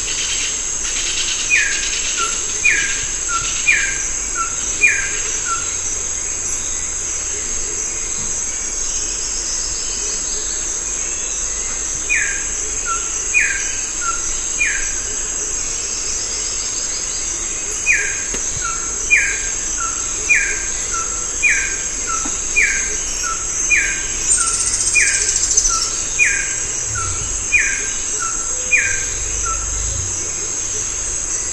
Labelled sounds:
Black-cheeked Ant Tanager (Habia atrimaxillaris)
- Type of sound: Song